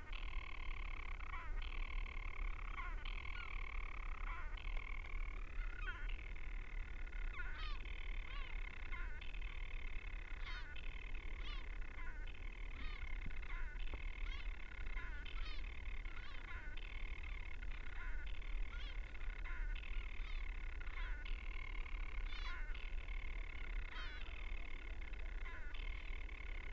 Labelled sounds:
European Storm Petrel (Hydrobates pelagicus)
- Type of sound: song